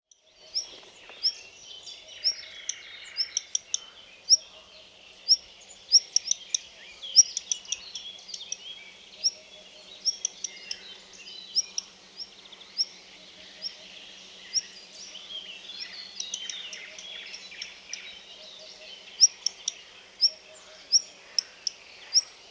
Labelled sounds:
Black Redstart (Phoenicurus ochruros)
- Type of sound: alarm call
- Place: Svalovychi, Lyubeshivs'kyi district, Volyn Oblast, Ukraine
- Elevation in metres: 140
- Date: 2023-05-17 09:00